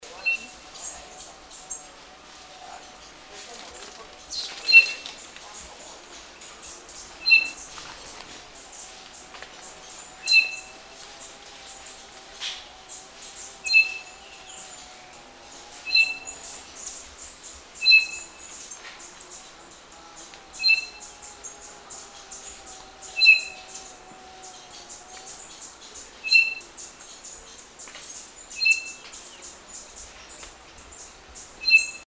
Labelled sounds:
Brown-backed Solitaire (Myadestes occidentalis)
- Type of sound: call
- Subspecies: oberholseri
- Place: Finca Las Nubes, forest above the coffee plantation, Guatemala
- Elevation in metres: 1900
- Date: 2013-03-06 09:30
- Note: Unseen bird at the edge of the forest overlooking the coffee plantation